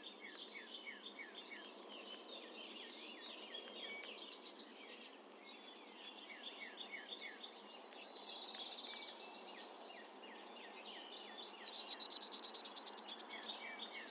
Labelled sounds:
Prairie Warbler (Setophaga discolor)
- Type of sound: song